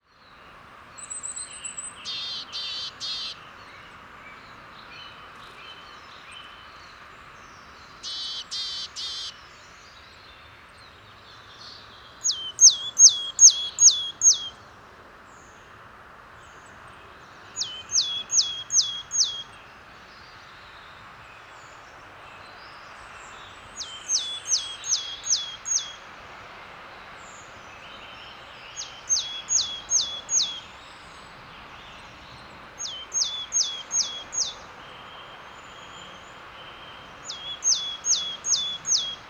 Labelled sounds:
Willow Tit (Poecile montanus)
- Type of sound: call, song
- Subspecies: kleinschmidti
- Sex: male
- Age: adult
- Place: Carlecotes Ponds, South Yorkshire, England, United Kingdom
- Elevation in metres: 340
- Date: 2024-03-05 09:28